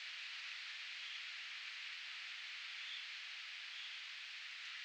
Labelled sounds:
Dunlin (Calidris alpina)
- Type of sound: nocturnal flight call
- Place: Augan, Morbihan, Bretagne, France
- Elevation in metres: 90
- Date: 2020-04-15 05:30